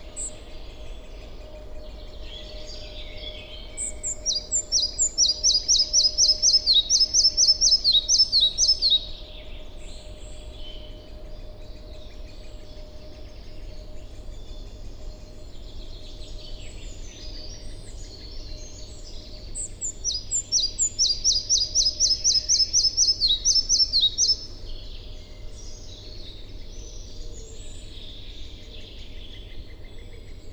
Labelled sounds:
Red-breasted Flycatcher (Ficedula parva)
- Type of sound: song